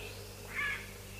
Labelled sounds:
Grey Heron (Ardea cinerea)
- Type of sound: nocturnal flight call
- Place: Pléhédel, Côtes-d'Armor, Bretagne, France
- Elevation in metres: 90
- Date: 2020-09-19 23:30